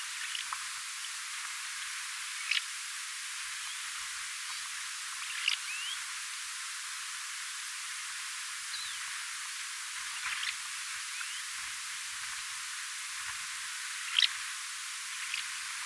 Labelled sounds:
Andean Swallow (Orochelidon andecola)
- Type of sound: call